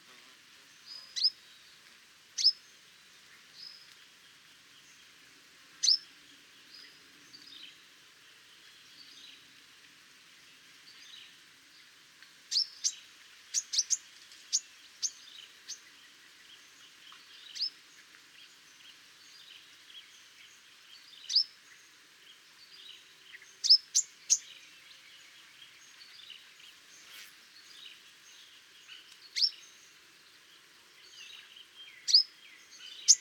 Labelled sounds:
Brown-throated Sunbird (Anthreptes malacensis)